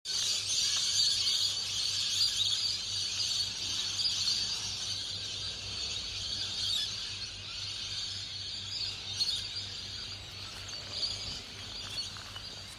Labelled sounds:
Red-collared Lorikeet (Trichoglossus rubritorquis)
- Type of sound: call
- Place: Pine Creek, Northern Territory, Australia
- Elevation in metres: 220
- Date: 2023-06-30 07:30